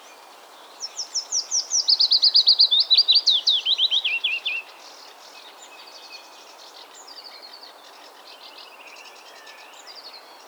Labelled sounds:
Willow Warbler (Phylloscopus trochilus)
- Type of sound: song